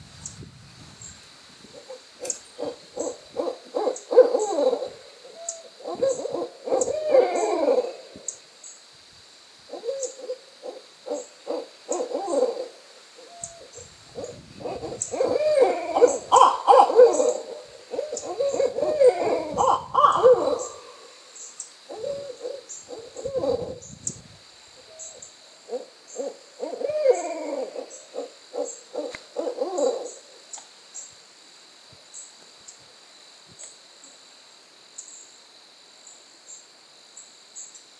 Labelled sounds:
Barred Owl (Strix varia)
- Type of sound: call, duet
- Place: Steinhatchee Springs Unit SRWMD, Lafayette County, Florida, United States
- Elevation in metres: 10
- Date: 2019-03-24 09:00
- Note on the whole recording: Presumably a mated pair given proximity to one another and time of year, in Oak trees (Quercus sp.) and Pond Cypress (Taxodium ascendens) in Cypress Strand. Noise reduction to remove microphone hiss and normalization applied to prevent distortion where record volume was too high for the very loud caterwauling